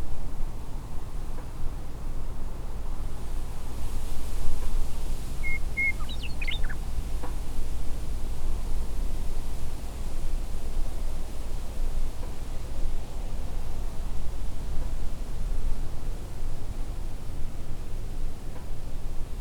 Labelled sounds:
Western Meadowlark (Sturnella neglecta)
- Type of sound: song